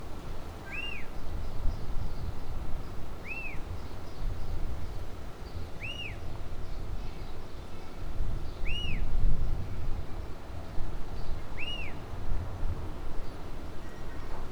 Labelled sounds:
Chilean Elaenia (Elaenia chilensis)
- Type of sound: call
- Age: adult
- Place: Osorno, Osorno, Los Lagos, Chile
- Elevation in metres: 40
- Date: 2020-10-20 11:30
- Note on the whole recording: Especie ocupa grupo de árboles con follaje estacional, de unos 20mt de altura, desde los 6mt hasta el dosel